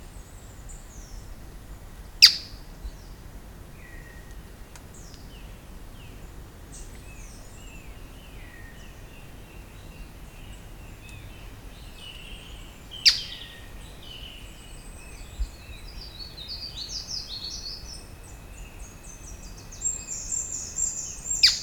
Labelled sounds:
Ash-colored Tapaculo (Myornis senilis)
- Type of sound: call